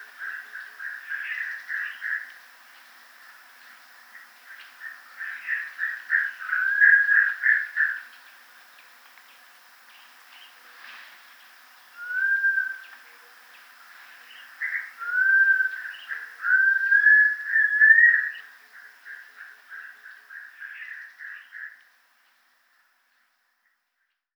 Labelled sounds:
Finsch's Rufous Thrush (Stizorhina finschi)
- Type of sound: song